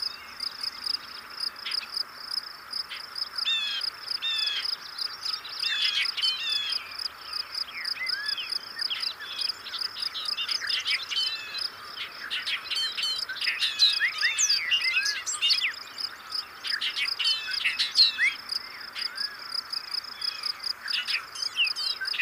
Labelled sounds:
Bobolink (Dolichonyx oryzivorus)